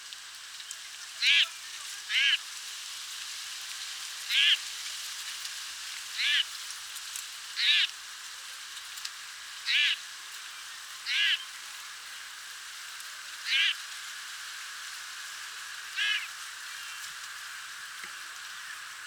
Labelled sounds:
Black-vented Oriole (Icterus wagleri)
- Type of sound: song
- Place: SAn Agustin Etla, Lombriabono, Mexico
- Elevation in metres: 1700
- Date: 2021-04-18 19:30
- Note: Wildtronics Mono Amplified Tascam Dr05 wind in reeds